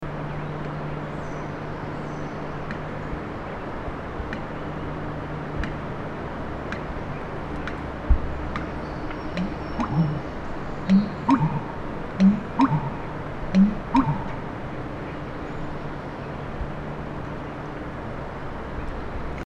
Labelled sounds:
American Bittern (Botaurus lentiginosus)
- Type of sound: song
- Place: Pinto Lake, Watsonville, Santa Cruz County, California, United States
- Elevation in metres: 30
- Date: 2015-05-18 13:37